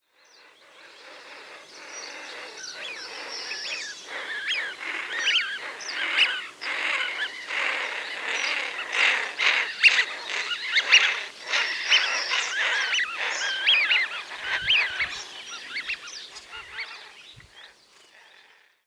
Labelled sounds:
Eurasian Wigeon (Mareca penelope)
- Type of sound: flight call, song
- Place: Hammervatnet, Levanger, Nord-Trøndelag, Norway
- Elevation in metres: 30
- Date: 2015-05-14 10:00
- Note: Flock of 6 birds flying in a kind of "displaying" way over the lake